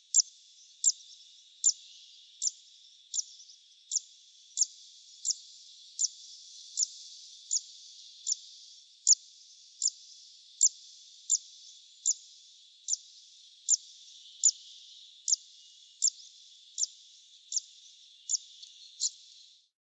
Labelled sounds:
Zitting Cisticola (Cisticola juncidis)
- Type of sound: song